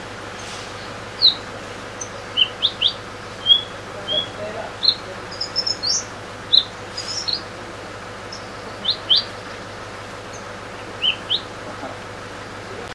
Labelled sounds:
Bornean Leafbird (Chloropsis kinabaluensis)
- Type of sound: call
- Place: Mount Kinabalu, Jalan Kinabalu, Sabah, Malaysia
- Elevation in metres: 1800
- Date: 2015-11-06 10:30